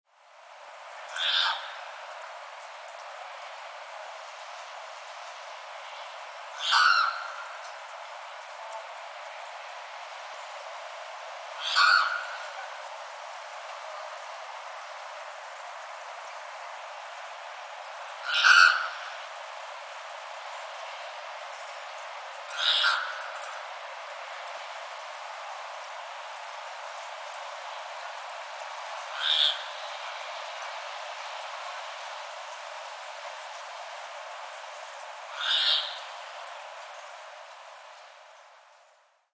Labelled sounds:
Mute Swan (Cygnus olor)
- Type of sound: call
- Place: Zuidoost Singelsgracht e.o., Den Haag, ZH, Netherlands
- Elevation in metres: 0
- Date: 2010-10-23 22:00
- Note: Adult in family group. Recording distance c 40m. Recorded in mono with Cybershot DSC-S600 camera. [ul141011]